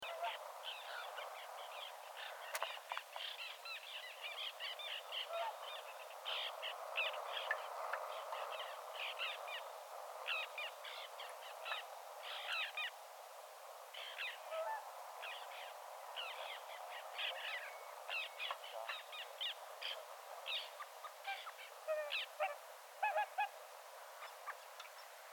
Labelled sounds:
White-winged Tern (Chlidonias leucopterus)
- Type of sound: callf of two flying birds
- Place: Shapsha, Khanty-Mansiyskiy Autonomous Okrug, Russia, Russian Federation
- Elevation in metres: 50
- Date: 2009-06-14 23:32
- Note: Floodplains of Irtysh river adjacent to Shapsha, distant!